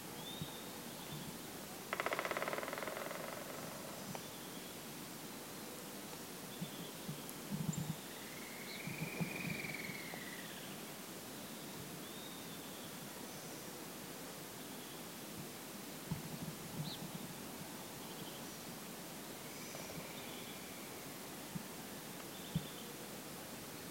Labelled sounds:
Guayaquil Woodpecker (Campephilus gayaquilensis)
- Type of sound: drumming